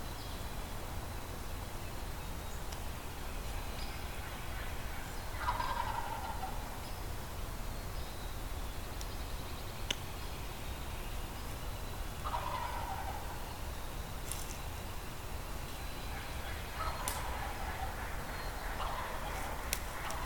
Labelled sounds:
Wild Turkey (Meleagris gallopavo)
- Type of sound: song